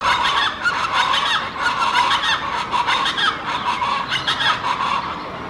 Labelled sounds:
Plain Chachalaca (Ortalis vetula)
- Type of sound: call
- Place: Xalapa Enríquez, Xalapa, Veracruz, Mexico
- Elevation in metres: 1400
- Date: 2019-04-17 07:30